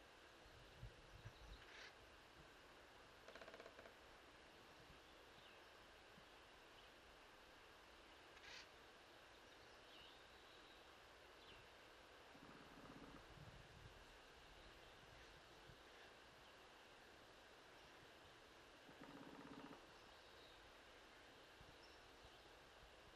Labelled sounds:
Acorn Woodpecker (Melanerpes formicivorus)